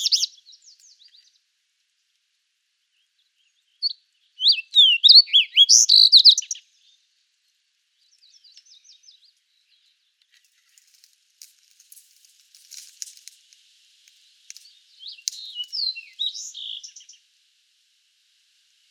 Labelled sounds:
Slate-colored Fox Sparrow (Passerella schistacea)